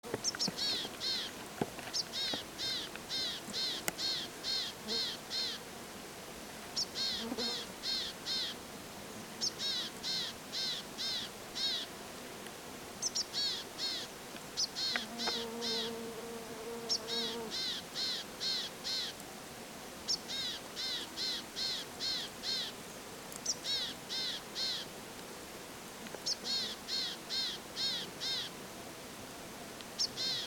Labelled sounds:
Grey-headed Chickadee (Poecile cinctus)
- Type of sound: call
- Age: adult
- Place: Momskiy Natsional'nyy Ulus, Sakha Republic, Russian Federation
- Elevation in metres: 750
- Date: 2021-07-06 07:30